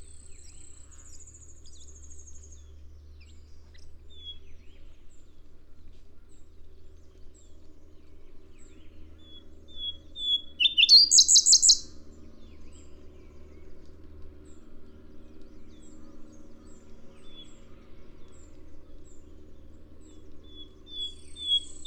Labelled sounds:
Indian Blue Robin (Larvivora brunnea)
- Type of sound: song